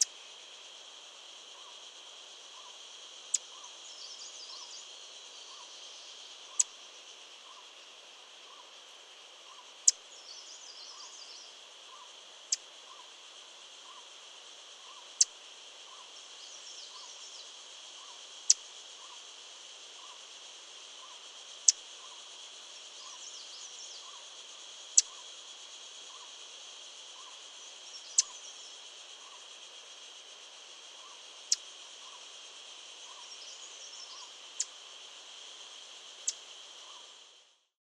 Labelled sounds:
Pygmy Cupwing (Pnoepyga pusilla)